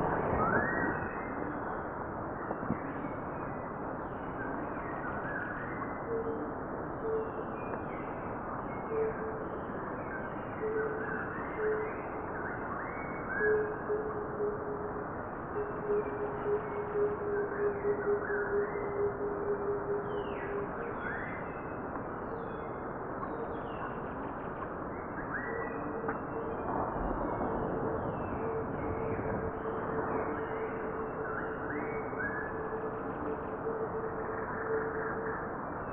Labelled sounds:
Tambourine Dove (Turtur tympanistria)
- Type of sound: song